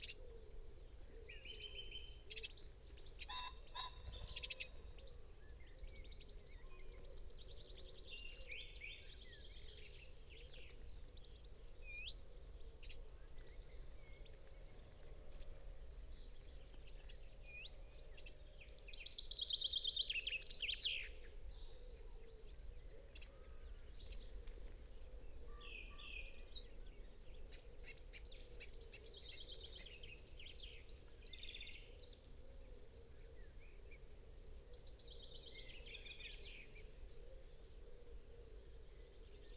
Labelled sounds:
Eurasian Wren (Troglodytes troglodytes)